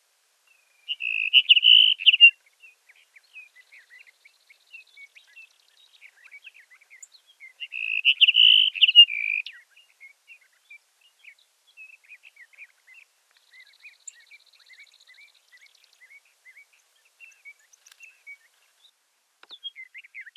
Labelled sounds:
Sagebrush Sparrow (Artemisiospiza nevadensis)